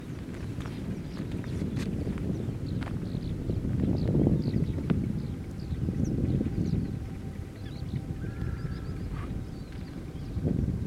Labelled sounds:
Hume's Short-toed Lark (Calandrella acutirostris)
- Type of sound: call, song
- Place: Panchanandapur IBA, Malda, West Bengal, India
- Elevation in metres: 30
- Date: 2021-01-04 15:56